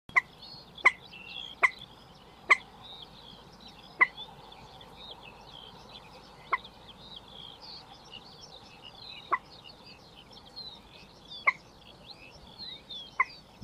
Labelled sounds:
Common Moorhen (Gallinula chloropus)
- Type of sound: alarm call
- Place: Dahme-Spreewald (near Heidesee), Brandenburg, Germany
- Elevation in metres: 30
- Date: 2018-06-19 04:38